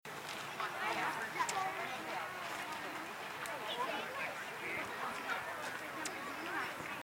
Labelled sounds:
Rufous Hummingbird (Selasphorus rufus)
- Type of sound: call
- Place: Phoenix, Maricopa County, Arizona, United States
- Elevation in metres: 400
- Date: 2017-12-03 11:00
- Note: Desert Botanical Gardens is a pretty busy park in urban Tempe arizona. Landscape in Sonoran desert scrub provides good habitat. Just very busy all the time. This juvenile male hummingbird was questioned strongly for it's ID between Rufous and Allen's because it was an unseasonal bird staying a few days in the buterfly garden where there was plenty of flowers blooming to nectar on